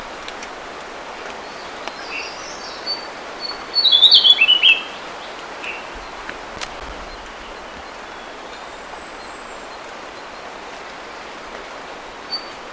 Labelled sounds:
Javan Tesia (Tesia superciliaris)
- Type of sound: song
- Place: Gunung Gede National Park, Java, Indonesia
- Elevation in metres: 1800
- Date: 2016-04-06 10:30